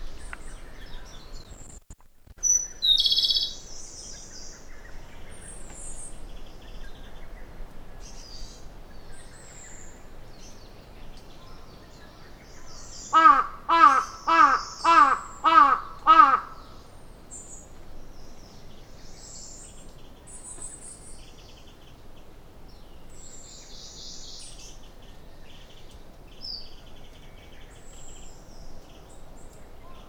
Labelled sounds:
Japanese Robin (Larvivora akahige)
- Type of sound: song